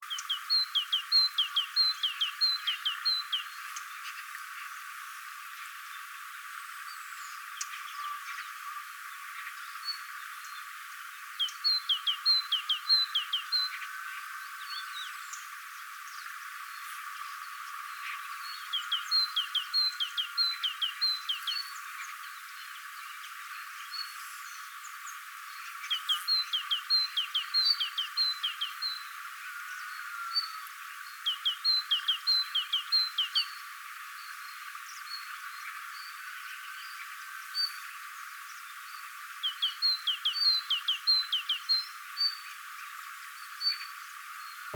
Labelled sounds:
Great Tit (Parus major)
- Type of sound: song
- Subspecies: bokharensis
- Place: Temirlan, Ordabasy District, South Kazakhstan, Kazakhstan
- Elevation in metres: 280
- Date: 2014-05-15 06:00